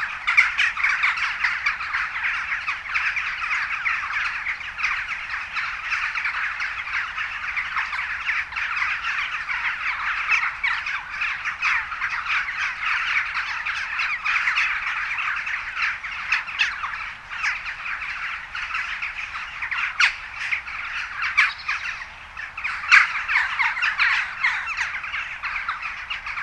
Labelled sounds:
Western Jackdaw (Coloeus monedula)
- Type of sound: call